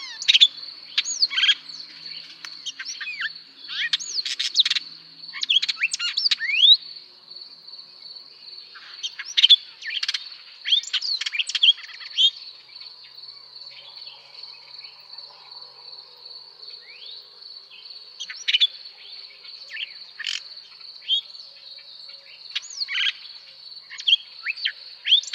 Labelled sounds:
Hooded Oriole (Icterus cucullatus)
- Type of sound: dawn song